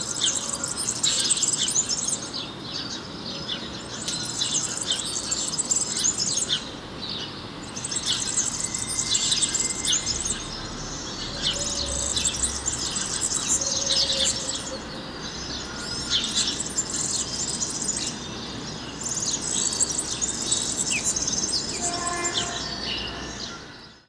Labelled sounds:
European Serin (Serinus serinus)
- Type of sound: song